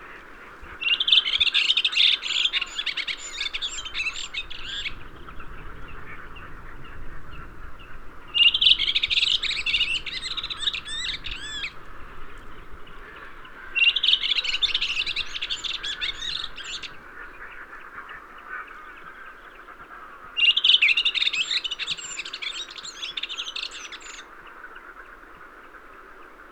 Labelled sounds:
Redwing (Turdus iliacus)